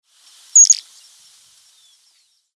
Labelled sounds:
Spectacled Tyrant (Hymenops perspicillatus)
- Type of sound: song
- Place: Puente Barral, 25 de Mayo, Buenos Aires, Argentina
- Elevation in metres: 25
- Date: 2006-12-24